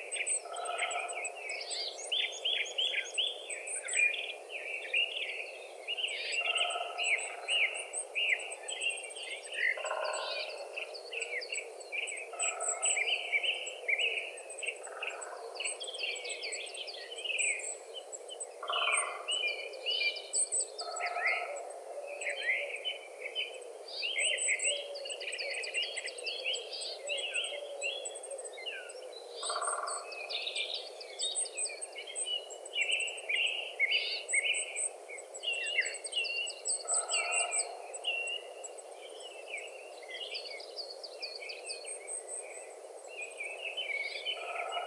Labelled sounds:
Goldcrest (Regulus regulus)
- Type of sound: call